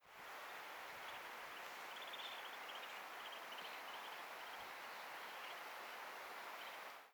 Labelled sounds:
Snow Bunting (Plectrophenax nivalis)
- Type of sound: call
- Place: Hel, Puck County, Pomeranian Voivodeship, Poland
- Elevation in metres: 0
- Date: 2021-10-23 15:00
- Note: HPF 1500 Hz, 12dB